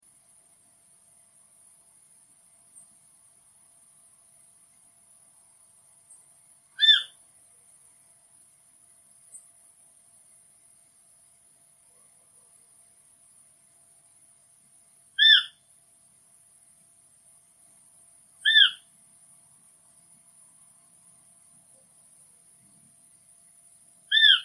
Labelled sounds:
Eurasian Scops Owl (Otus scops)
- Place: Bouches-du-Rhône, Provence-Alpes-Côte d'Azur, France
- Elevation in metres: 20
- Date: 2019-07-24 22:03